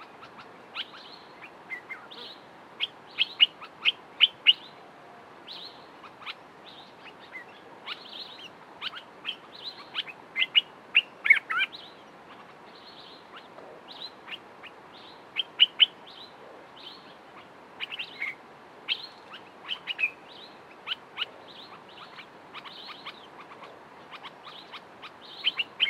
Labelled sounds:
Dark-capped Bulbul (Pycnonotus tricolor)
- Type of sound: song